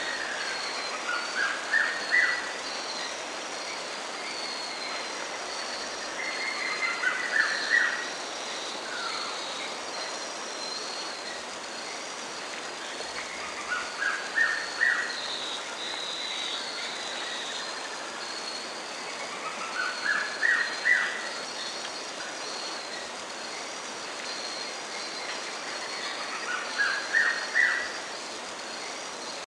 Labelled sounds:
Greyish Mourner (Rhytipterna simplex)